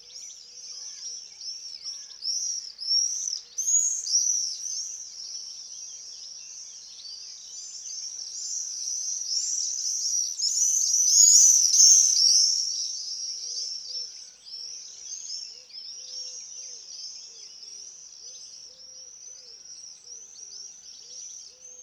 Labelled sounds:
Common Swift (Apus apus)
- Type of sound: flight call